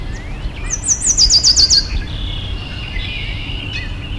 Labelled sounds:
American Yellow Warbler (Setophaga aestiva)
- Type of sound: Song
- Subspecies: aestiva
- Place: Michigan, Metro Beach Metropark, United States
- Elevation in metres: 175
- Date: 2007-05-03